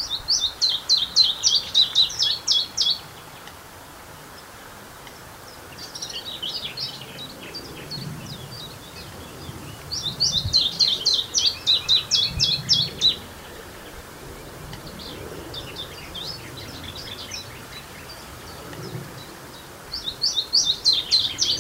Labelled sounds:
Common Chiffchaff (Phylloscopus collybita)